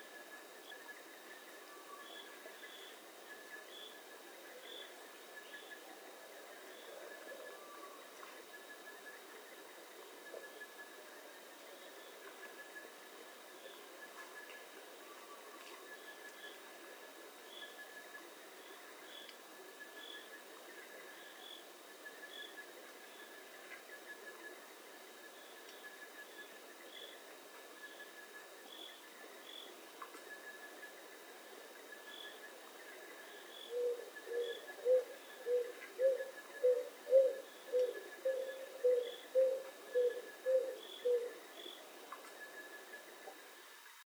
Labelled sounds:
Narina Trogon (Apaloderma narina)
- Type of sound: song